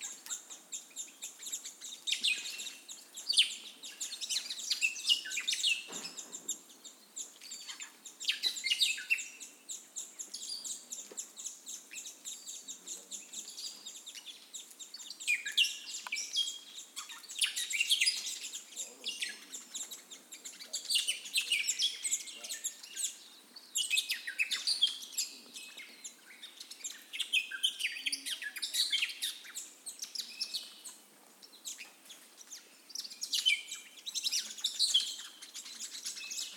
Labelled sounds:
Strong-billed Honeyeater (Melithreptus validirostris)
- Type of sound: call